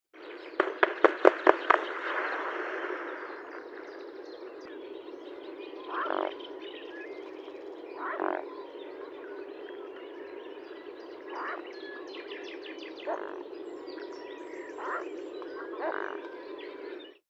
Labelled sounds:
Mute Swan (Cygnus olor)
- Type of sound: call
- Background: Winterkoning)
- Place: De Biesbosch, Noord-Brabant, Netherlands
- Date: 2008-05-10 07:20